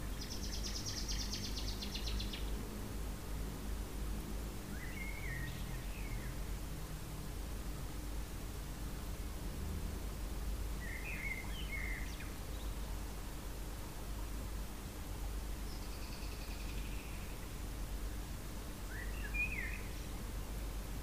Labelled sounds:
Common Blackbird (Turdus merula)
- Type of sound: subsong
- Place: Roosendaal, Roosendaal, Noord-Brabant, Netherlands
- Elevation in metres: 10
- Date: 2020-04-19 04:43